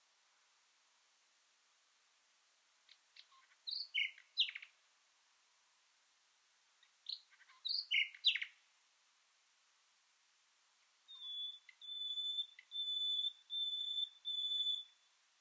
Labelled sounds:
Common Nightingale (Luscinia megarhynchos)
- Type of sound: song